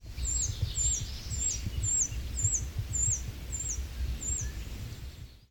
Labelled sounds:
Eurasian Treecreeper (Certhia familiaris)
- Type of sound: call
- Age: adult
- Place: Arrondissement de Bonneville (near Cordon), Haute-Savoie, Auvergne-Rhône-Alpes, France
- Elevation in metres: 900
- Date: 2024-03-14 09:30